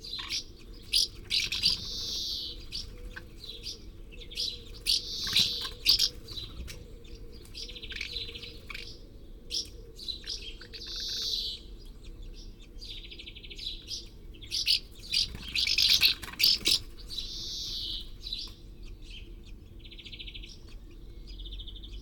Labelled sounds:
Common House Martin (Delichon urbicum)